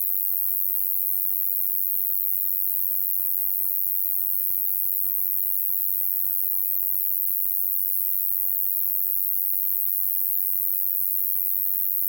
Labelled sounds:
Large Conehead (Ruspolia nitidula)
- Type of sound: calling song